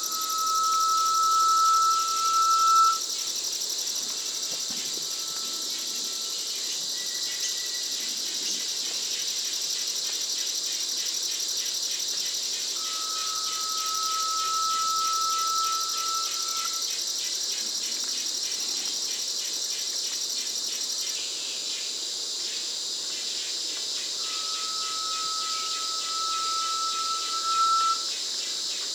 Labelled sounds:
Black-crowned Pitta (Erythropitta ussheri)
- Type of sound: song